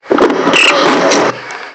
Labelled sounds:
Whiskered Tern (Chlidonias hybrida)
- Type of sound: flight call
- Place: Mumbai, Mumbai Suburban, Maharashtra, India
- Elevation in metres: 0
- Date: 2016-04-02 15:30